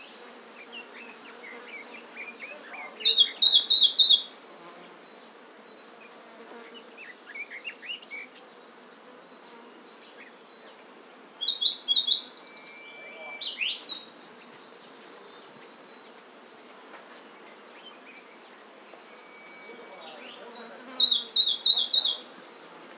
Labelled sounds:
White-spectacled Warbler (Phylloscopus intermedius)
- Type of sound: song